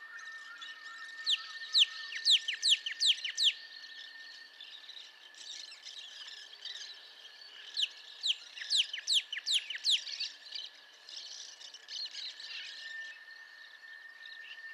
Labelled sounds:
Bolivian Blackbird (Oreopsar bolivianus)